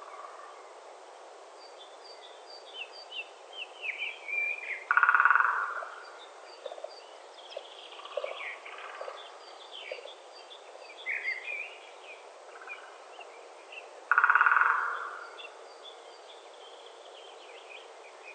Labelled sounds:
Great Spotted Woodpecker (Dendrocopos major)